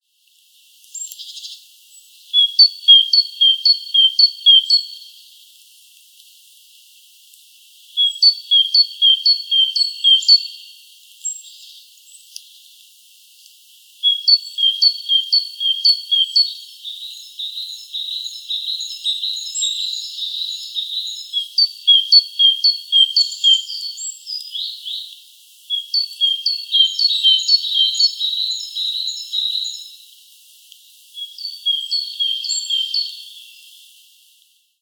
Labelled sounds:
Great Tit (Parus major)
- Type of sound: song
- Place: Riesewohld 2, Dithmarschen, Schleswig-Holstein, Germany
- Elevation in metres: 70
- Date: 2013-04-13 15:11
- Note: Birds singing in mixed forest